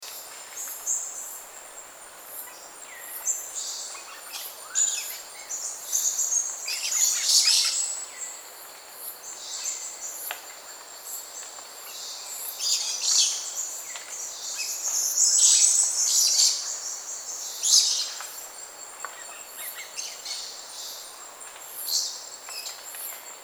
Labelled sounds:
Meek's Lorikeet (Vini meeki)
- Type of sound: call
- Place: near Hambere, Kolombangara, New Georgia Group, Western Province, Solomon Islands
- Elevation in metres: 10
- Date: 2015-09-08 11:37
- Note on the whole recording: Making the quiet, high-pitched calls. Feeding in the canopy with Cardinal Lory also present